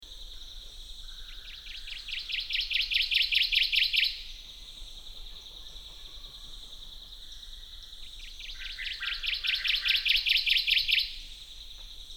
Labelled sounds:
Evergreen Forest Warbler (Bradypterus lopezi)
- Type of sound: song
- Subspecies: usambarae
- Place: Mgwashi, West Usambaras, Lushoto, Tanga Region, Tanzania
- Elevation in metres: 1200
- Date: 1999-09-09 10:05